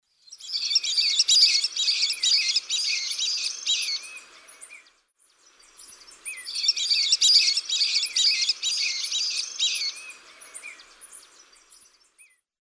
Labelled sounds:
White-collared Swift (Streptoprocne zonaris)
- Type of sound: flight call, flight calls
- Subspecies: subtropicalis
- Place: Napo: Sierra Azul, Ecuador
- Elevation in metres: 2200